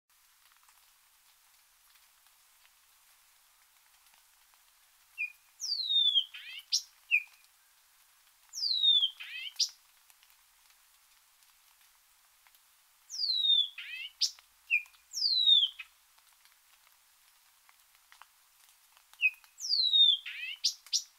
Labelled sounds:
Blyth's Reed Warbler (Acrocephalus dumetorum)
- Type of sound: imitation, song
- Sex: male
- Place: Rätsepa, Põhja-Pärnumaa Rural Municipality, Pärnu maakond, Estonia
- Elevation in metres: 40
- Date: 2022-06-09 00:00
- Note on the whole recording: Totally forgot to upload my 2022 BRW collection. Fixing it now This guy is my 5th BRW, say hello to Nipsi! Shame he did not wanna sing too long, he just left lol. Recorded on 9th June between 0:00 - 1:00 am. He sang inside a hedge. Cleaned audio from self made noise and sometimes shortened pauses. Used Tascam DR-05x to record this with barabol what has Videomic Me mic attached to my Tascam